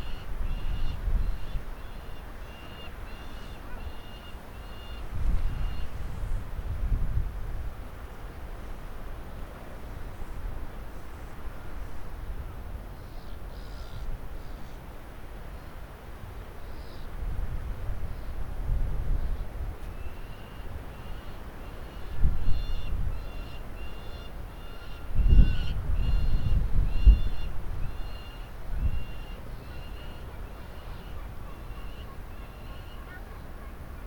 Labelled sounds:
Peregrine Falcon (Falco peregrinus)